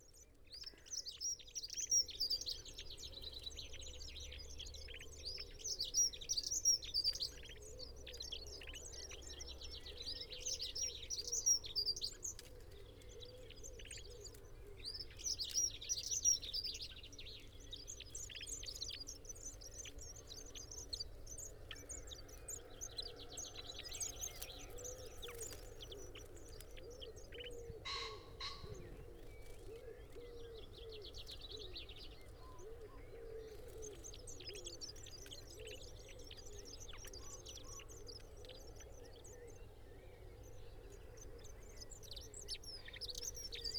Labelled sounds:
Dunnock (Prunella modularis)
- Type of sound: song, subsong
- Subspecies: modularis
- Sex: male
- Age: adult
- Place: Ryedale District (near Helperthorpe), North Yorkshire, England, United Kingdom
- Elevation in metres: 80
- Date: 2020-04-04 06:13
- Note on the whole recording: Dunnock song ... dpa 4060s in parabolic to MixPre3 ... not filtered ... background noise ... four birds present